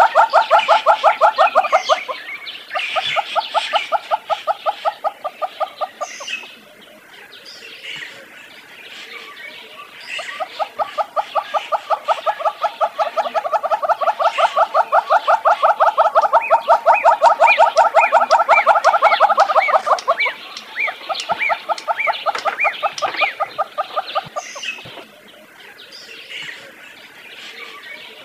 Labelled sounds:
Southern Yellow-billed Hornbill (Tockus leucomelas)
- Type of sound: song